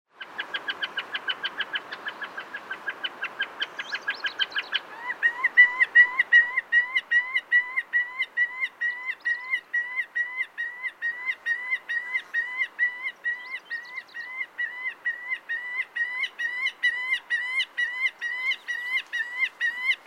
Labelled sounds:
Tibetan Babax (Pterorhinus koslowi)
- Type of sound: call, song
- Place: Kanda Shan valley, Nangqian, Qinghai, China
- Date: 2019-07-13 17:00